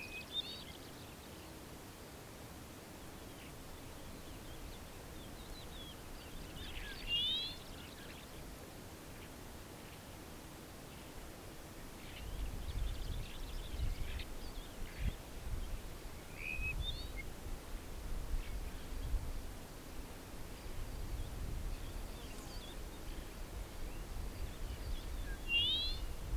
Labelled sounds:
Dupont's Lark (Chersophilus duponti)
- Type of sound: song